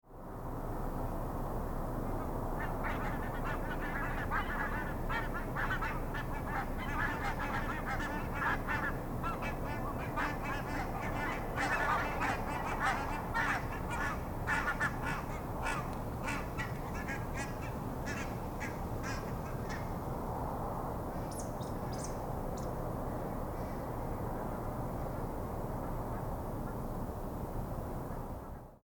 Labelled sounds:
Barnacle Goose (Branta leucopsis)
- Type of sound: flight call, nocturnal flightcall
- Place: Helsinki, Helsinki, Uusimaa, Finland
- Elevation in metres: 40
- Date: 2019-05-22 00:50